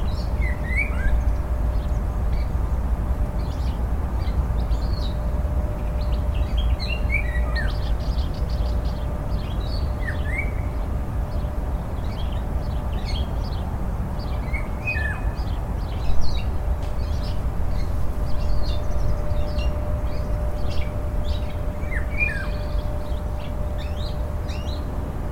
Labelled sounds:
Eurasian Golden Oriole (Oriolus oriolus)
- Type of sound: song